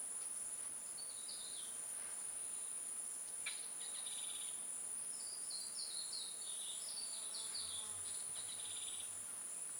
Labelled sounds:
Green Crombec (Sylvietta virens)
- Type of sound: call, song
- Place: Lobeke National park, Petite Savana, platform, Cameroon
- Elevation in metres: 420
- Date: 2019-03-14 09:30